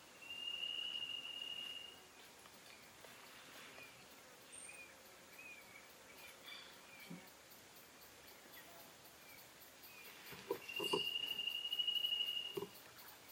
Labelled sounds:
Trilling Gnatwren (Ramphocaenus melanurus)
- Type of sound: song
- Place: Sinop, Mato Grosso, Estrada Clotilde, Brazil
- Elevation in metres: 380
- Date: 2022-09-17 8:29
- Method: in the hand